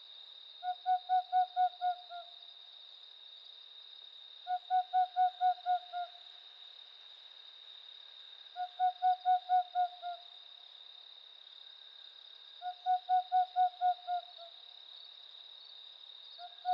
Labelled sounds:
Whiskered Screech Owl (Megascops trichopsis)
- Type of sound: song